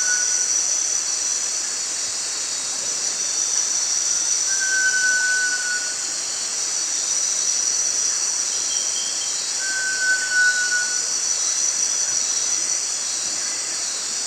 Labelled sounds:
Sunbittern (Eurypyga helias)
- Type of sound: song